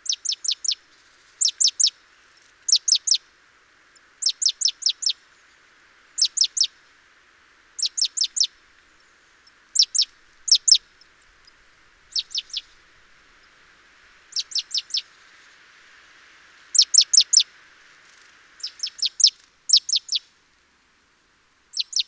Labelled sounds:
Great Tit (Parus major)
- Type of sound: alarm call